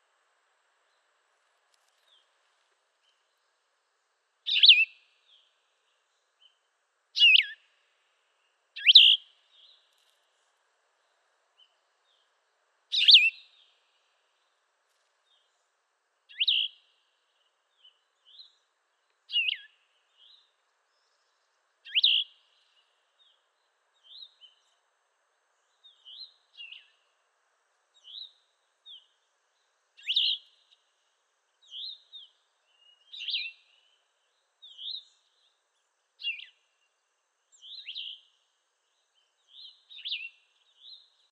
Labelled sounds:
Plumbeous Vireo (Vireo plumbeus)
- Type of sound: song